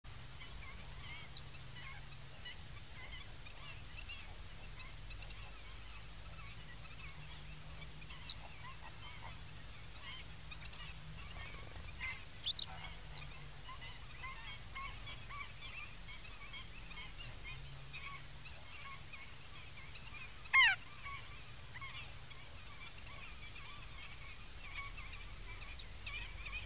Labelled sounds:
Western Yellow Wagtail (Motacilla flava)
- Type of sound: call
- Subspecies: iberiae
- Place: salinas de bonanza, sanlúcar de barrameda, cádiz, andalucía, Spain
- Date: 2016-06-18